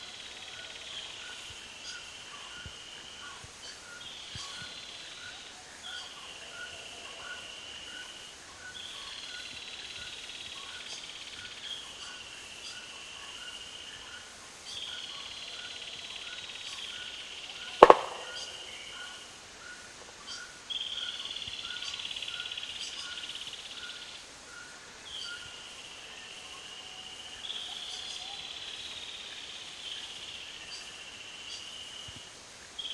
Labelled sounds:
Pale-billed Woodpecker (Campephilus guatemalensis)
- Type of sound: drumming